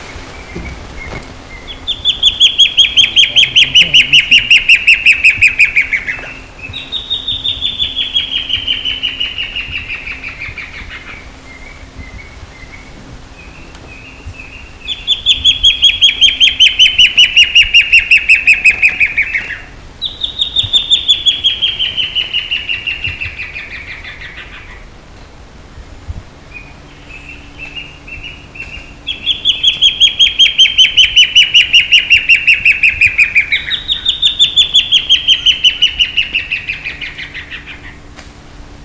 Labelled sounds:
Ash-breasted Antbird (Myrmoborus lugubris)
- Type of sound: song
- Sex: male
- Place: Anavilhanas Archipelago, Amazonas, Brazil
- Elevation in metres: 10
- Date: 2016-05-14 08:00